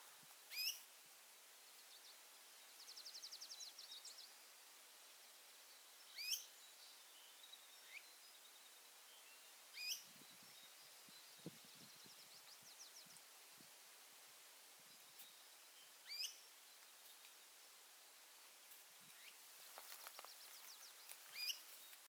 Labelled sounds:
Nutting's Flycatcher (Myiarchus nuttingi)
- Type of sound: dawn song
- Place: Gibraltar Rock, Bill Williams River NWR, Mohave, Arizona, United States
- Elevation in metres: 150
- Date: 2013-04-16 05:30
- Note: Bird seen briefly in mesquite but identification primarily by voice. High Pass Filter used (700Hz, 12db). Cut out two brief sections of static. Presumed to be the same bird as at Mosquito Flats, 2.5 km away